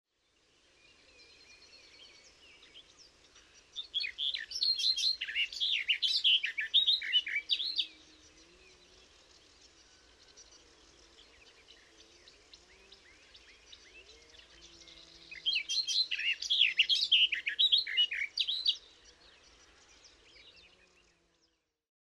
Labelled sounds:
Barred Warbler (Curruca nisoria)
- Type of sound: song
- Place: Gmina Białowieża (near Białowieża), hajnowski, podlaskie, Poland
- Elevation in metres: 150
- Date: 2018-05-11 05:30
- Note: In song from top of low scattered bushes in rather moist, grassy habitat, next to large area with reed